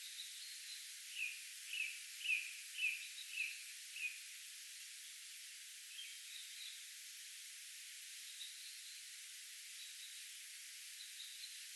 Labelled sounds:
Song Thrush (Turdus philomelos)
- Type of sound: song